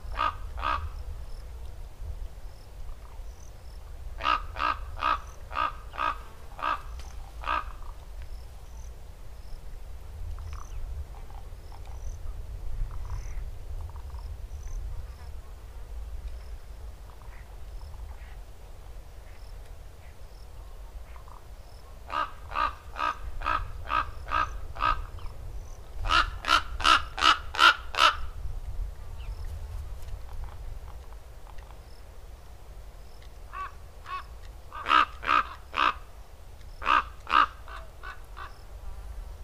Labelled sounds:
Northern Raven (Corvus corax)